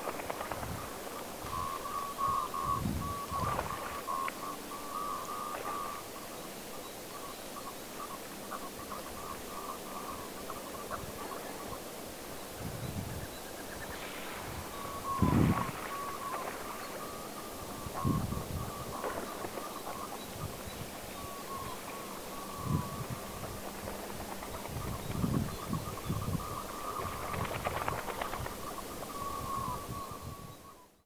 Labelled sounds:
Common Merganser (Mergus merganser)
- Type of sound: call